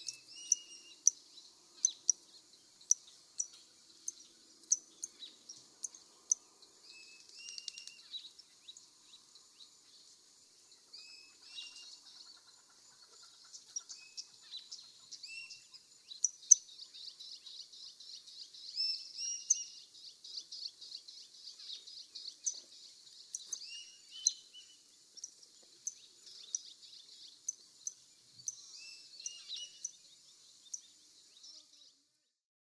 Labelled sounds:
Black-faced Waxbill (Brunhilda erythronotos)
- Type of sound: call